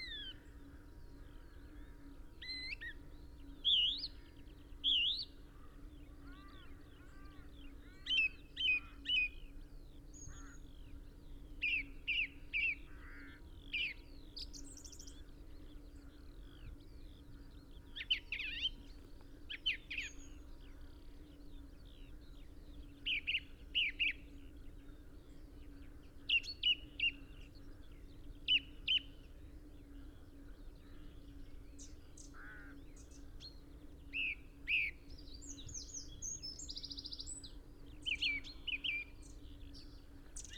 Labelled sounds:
Song Thrush (Turdus philomelos)
- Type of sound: song